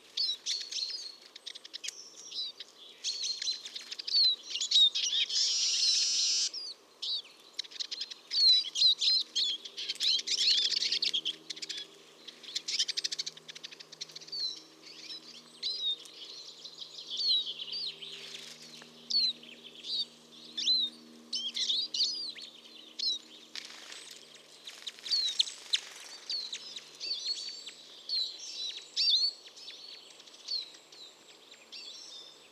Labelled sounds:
Red Crossbill (Loxia curvirostra)